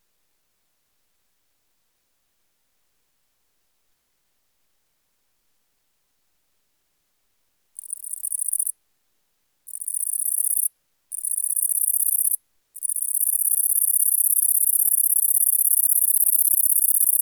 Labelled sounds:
Tenerife Green Bush-cricket (Calliphona koenigi)
- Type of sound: calling song